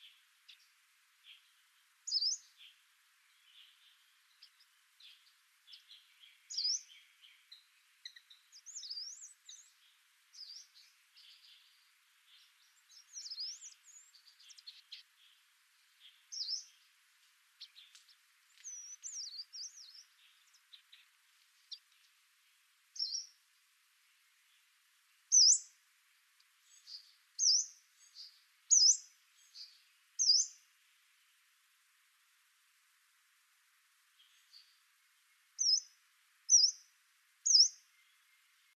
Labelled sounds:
Yellow-browed Warbler (Phylloscopus inornatus)